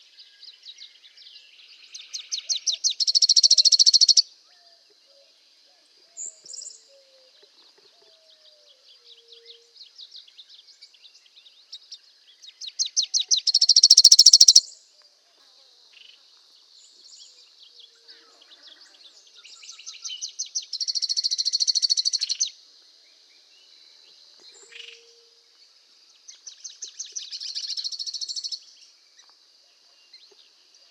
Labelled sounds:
Rufous-capped Warbler (Basileuterus rufifrons)
- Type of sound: song